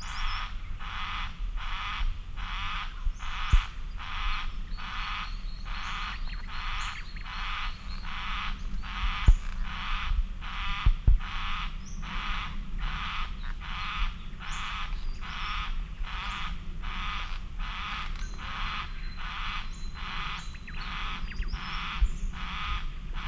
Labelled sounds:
Yellow-tailed Black Cockatoo (Zanda funerea)
- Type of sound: call